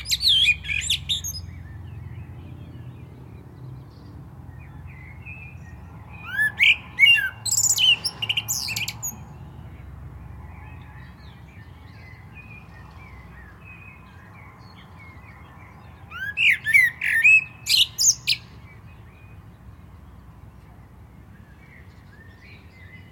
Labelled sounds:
Common Blackbird (Turdus merula)
- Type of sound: song